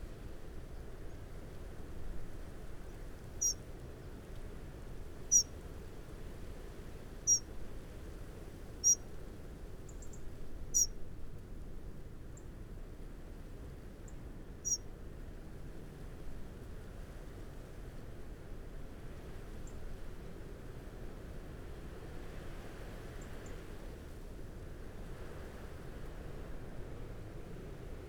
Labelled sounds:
Dunnock (Prunella modularis)
- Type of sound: call